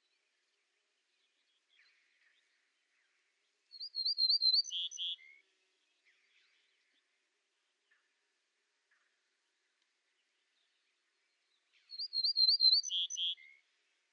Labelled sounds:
Ortolan Bunting (Emberiza hortulana)
- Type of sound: song